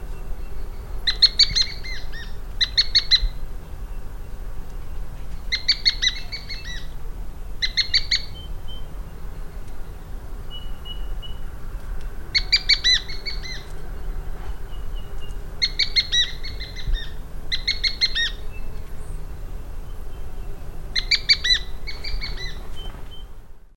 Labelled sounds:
Rusty-headed Spinetail (Synallaxis fuscorufa)
- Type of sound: song